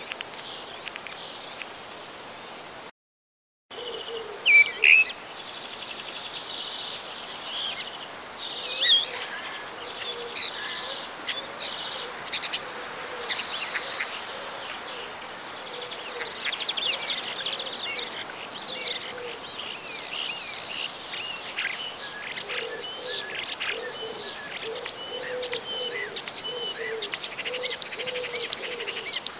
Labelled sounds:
Common Starling (Sturnus vulgaris)
- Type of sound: song